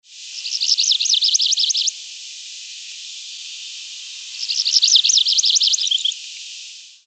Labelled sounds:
Ochre-breasted Pipit (Anthus nattereri)
- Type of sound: song
- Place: Santo Tome, Corrientes, Argentina
- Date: 2003-12-03